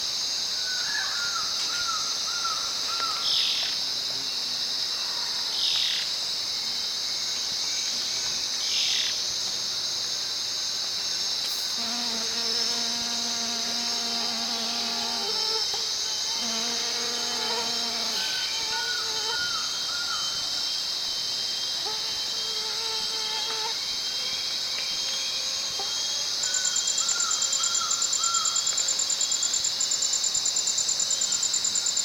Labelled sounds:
Black-throated Trogon (Trogon rufus)
- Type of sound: song
- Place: PSF15, Colombia
- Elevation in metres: 220
- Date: 2019-08-14 06:17